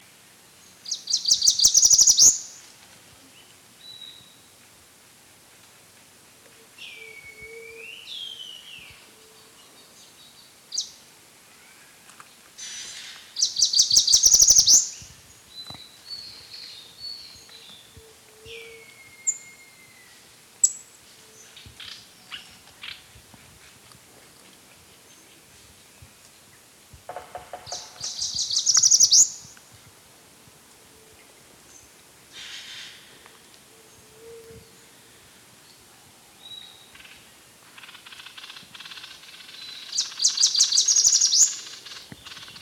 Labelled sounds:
Tropical Parula (Setophaga pitiayumi)
- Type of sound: song
- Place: Barranca el Choncho, Jalisco, Mexico
- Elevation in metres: 200
- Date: 2002-03-29 10:00
- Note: ID certainty 100%. (Archiv. tape 143 side B track 40 seq. B)